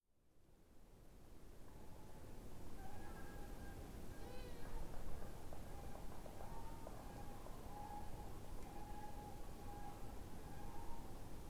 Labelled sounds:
Long-eared Owl (Asio otus)
- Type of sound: call, wing-clapping
- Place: Sala, Västmanlands län, Sweden
- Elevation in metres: 100
- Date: 2017-04-19 21:30